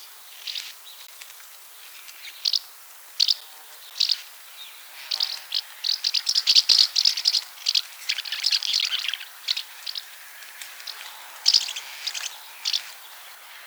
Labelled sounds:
Common House Martin (Delichon urbicum)